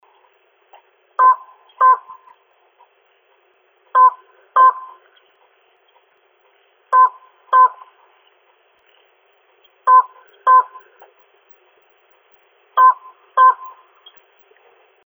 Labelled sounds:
Slaty-legged Crake (Rallina eurizonoides)
- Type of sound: song
- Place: Nanling NNR, Shaoguan Shi, Guangdong Sheng, China
- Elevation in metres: 950
- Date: 2020-06-06 19:00